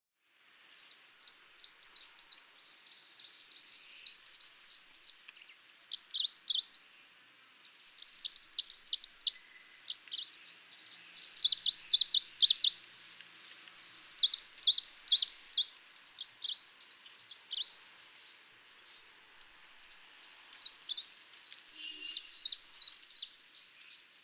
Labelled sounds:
Blyth's Leaf Warbler (Phylloscopus reguloides)
- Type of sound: call, song
- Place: Shilong - Cherrapunjee rd, Meghalaya, India
- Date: 2018-03-27 10:00